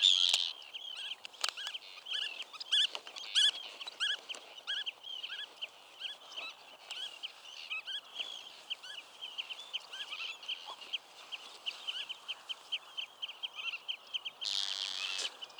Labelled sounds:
Arctic Tern (Sterna paradisaea)